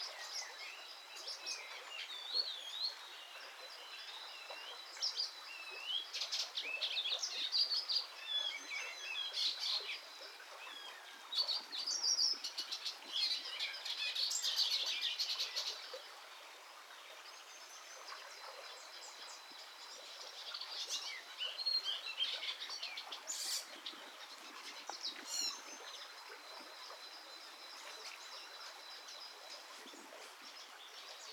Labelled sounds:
Icterine Warbler (Hippolais icterina)
- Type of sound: song